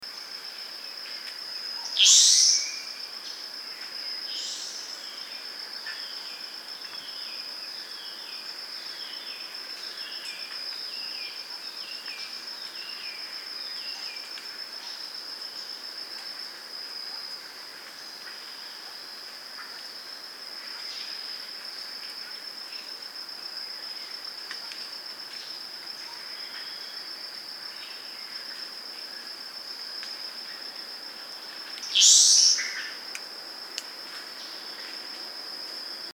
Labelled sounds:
White-crowned Manakin (Pseudopipra pipra)
- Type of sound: song
- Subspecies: anthracina
- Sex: male
- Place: Rancho Naturalista, Costa Rica
- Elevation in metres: 950
- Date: 2016-12-10 08:18